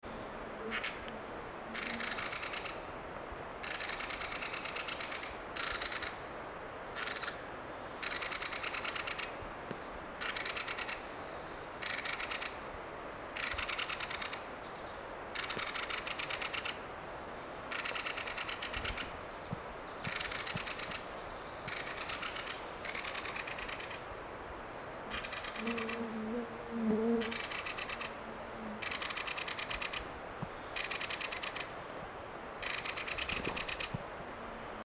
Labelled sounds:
Mistle Thrush (Turdus viscivorus)
- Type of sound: alarm call
- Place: Muddus NP, Lule Lappmark, Sweden
- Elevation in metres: 400
- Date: 2010-06-19 13:00